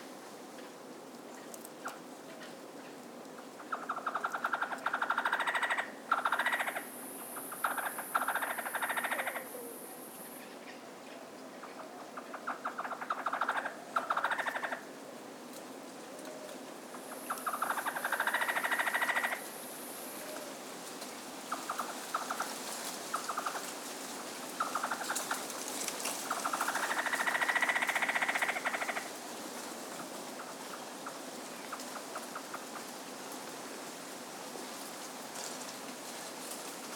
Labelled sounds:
Black-headed Trogon (Trogon melanocephalus)
- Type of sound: call